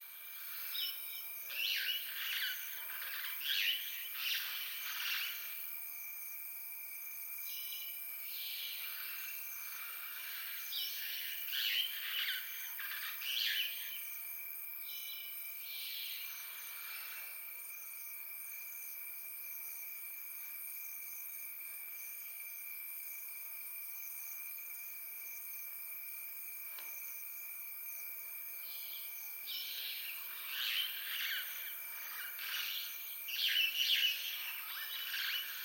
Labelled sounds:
Long-tailed Glossy Starling (Lamprotornis caudatus)
- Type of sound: call
- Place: Almadies, Ngor, Dakar, Senegal
- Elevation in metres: 10
- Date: 2015-09-15 22:00
- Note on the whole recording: Unusually, a few (?) birds calling/singing at night - first time I hear this here. They continued vocalising for at least an hour